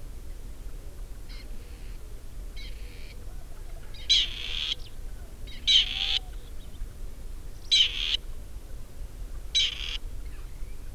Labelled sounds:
Grey Partridge (Perdix perdix)